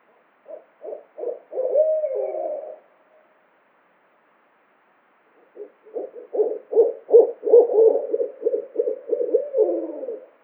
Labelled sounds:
Barred Owl (Strix varia)
- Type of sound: song